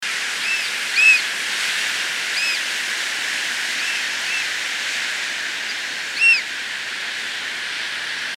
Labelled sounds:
Black Oystercatcher (Haematopus bachmani)
- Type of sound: call
- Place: Andrew Molera Park (near Big Sur), Monterey County, California, United States
- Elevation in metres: 30
- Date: 2015-05-18 06:40